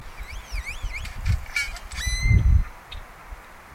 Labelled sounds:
Great-tailed Grackle (Quiscalus mexicanus)
- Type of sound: song
- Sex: male
- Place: Sugar Land, Fort Bend County, Texas, United States
- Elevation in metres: 20
- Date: 2015-04-06 13:33
- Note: Alone, singing from a tree close to the lake